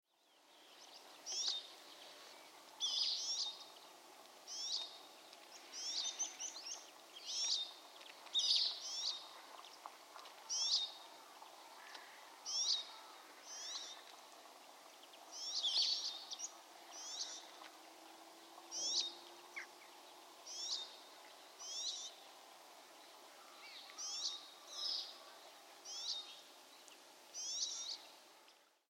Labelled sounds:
Rock Sparrow (Petronia petronia)
- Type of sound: call
- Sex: female, male
- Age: adult
- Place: Observatorio de Revellinos, Villafáfila, Zamora, Spain
- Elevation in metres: 700
- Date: 2023-02-17 08:00